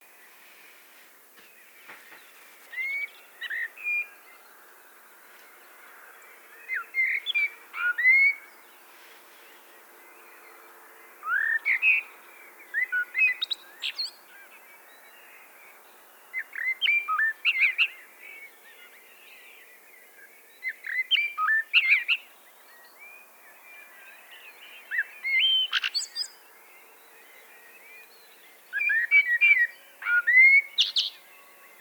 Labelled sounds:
Common Blackbird (Turdus merula)
- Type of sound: dawn song, song
- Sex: male
- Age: adult
- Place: Kirchstr. 23, Hagenheim/Hofstetten, near Landsberg, Oberbayern, Bayern, Germany
- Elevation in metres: 650
- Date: 2020-03-15 05:35
- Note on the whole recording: sings with exquisitely sonorous flute motifs and glissando elements (wonderful par example 00:26 and 08:06). Again and again a glissando elemet appears, fluted with a special timbre, par example in motif 00:16 at 00:17,1. Sings partly very close. 05:35 takeoff sounds, 05:46 Blackbird alarm, 06:14 aerial enemy alarm. One interval shortened by 2 minutes from 05:41. At the end the small birds wake up